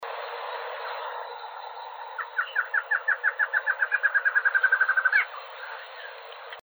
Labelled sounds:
Bar-crested Antshrike (Thamnophilus multistriatus)
- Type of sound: call, song
- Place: Finca Getzemani, Colombia
- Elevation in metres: 1500
- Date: 2020-09-07 09:30